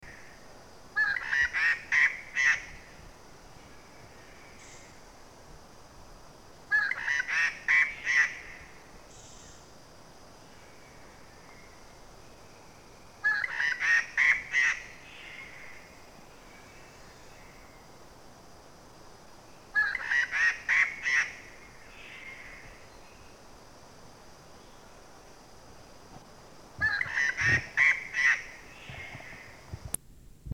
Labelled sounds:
Grey Treepie (Dendrocitta formosae)
- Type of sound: call
- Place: Namdapha National Park, Changlang District, Arunachal Pradesh, India
- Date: 1998-01-02
- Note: Bird calling